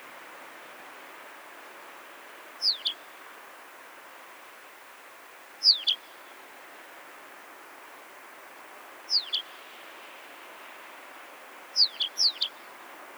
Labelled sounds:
New Zealand Pipit (Anthus novaeseelandiae)
- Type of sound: song